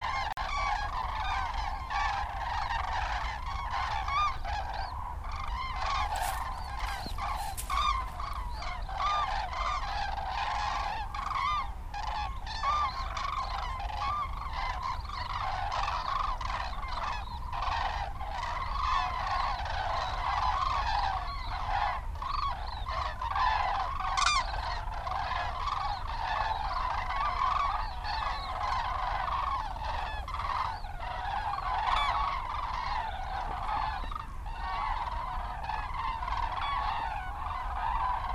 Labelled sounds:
Common Crane (Grus grus)
- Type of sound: flight call
- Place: Dahme-Spreewald (near Heidesee), Brandenburg, Germany
- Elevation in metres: 30
- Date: 2014-10-26 14:35